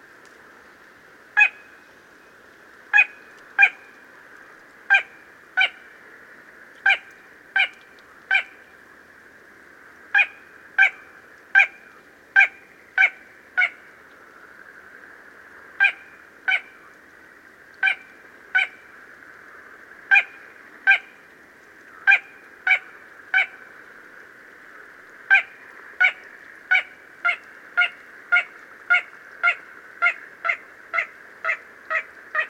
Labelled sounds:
Little Crake (Zapornia parva)
- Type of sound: song